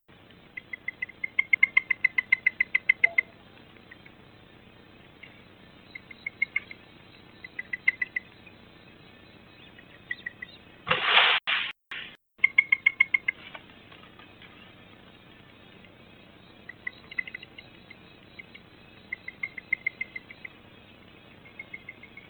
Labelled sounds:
Crested Honey Buzzard (Pernis ptilorhynchus)
- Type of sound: call
- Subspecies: orientalis
- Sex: female
- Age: adult
- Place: Northern Taiwan, Taiwan
- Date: 2021-07-07 08:20